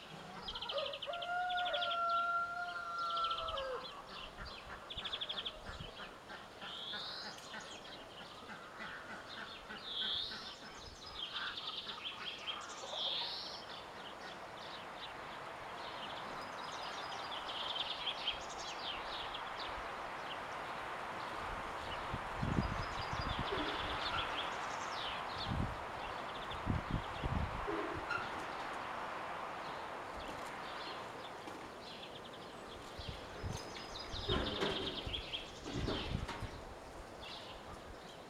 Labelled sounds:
Common Chaffinch (Fringilla coelebs)